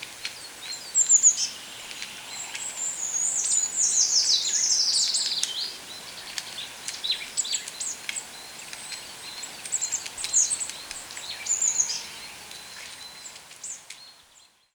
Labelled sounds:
Marsh Tit (Poecile palustris)
- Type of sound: call